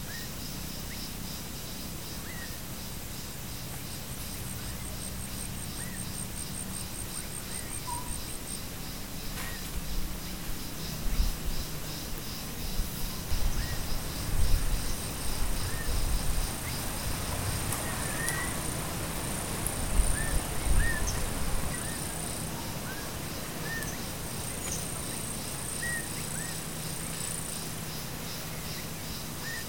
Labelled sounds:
Malayan Partridge (Arborophila campbelli)
- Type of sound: call